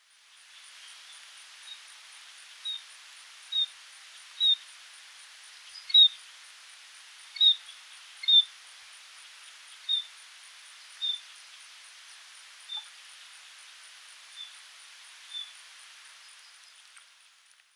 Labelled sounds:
Scaly-breasted Munia (Lonchura punctulata)
- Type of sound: flight call
- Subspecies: topela
- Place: Muang Champasak (lake), Champasak, Laos
- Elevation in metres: 100
- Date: 2022-03-07 10:30